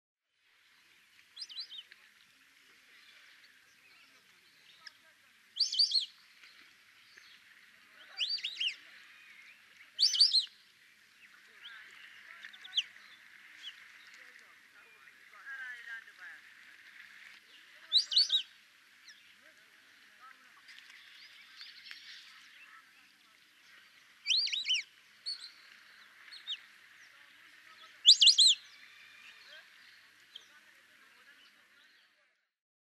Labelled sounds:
White-faced Whistling Duck (Dendrocygna viduata)
- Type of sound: call
- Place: Lake Awassa, Ethiopia
- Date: 2015-12-17 11:00